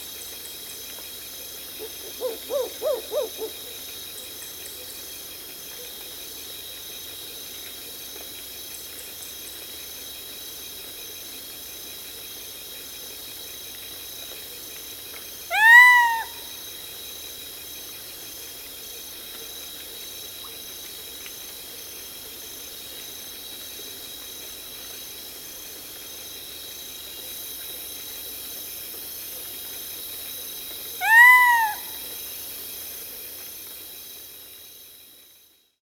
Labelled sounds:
Mottled Owl (Strix virgata)